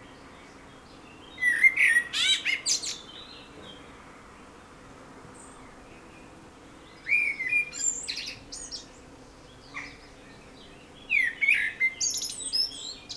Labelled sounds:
Common Blackbird (Turdus merula)
- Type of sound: song